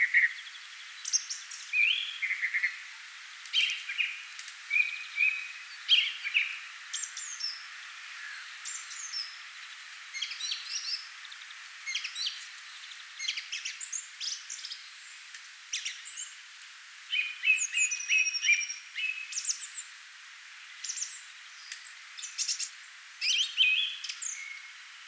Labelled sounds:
Song Thrush (Turdus philomelos)
- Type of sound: song